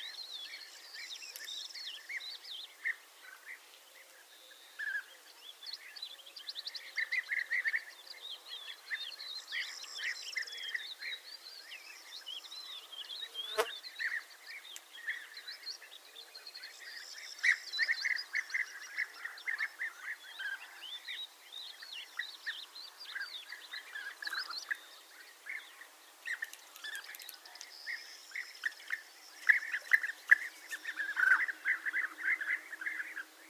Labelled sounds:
European Bee-eater (Merops apiaster)